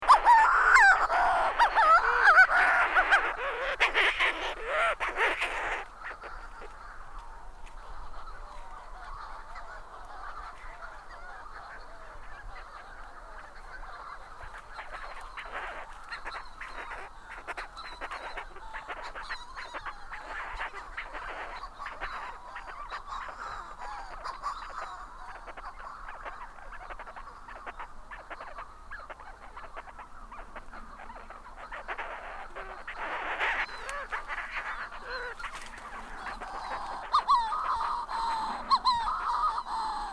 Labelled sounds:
Manx Shearwater (Puffinus puffinus)
- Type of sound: call
- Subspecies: puffinus
- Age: adult
- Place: Aberdaron, Gwynedd, Wales, United Kingdom
- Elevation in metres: 20
- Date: 2022-07-06 00:30
- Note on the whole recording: Calls from birds in burrows; birds began calling about midnight